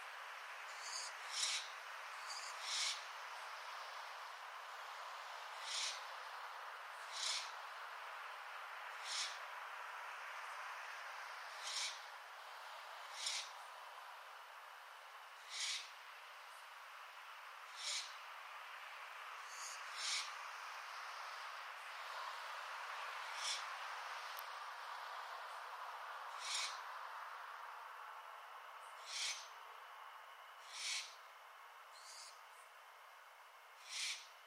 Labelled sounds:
Western Barn Owl (Tyto alba)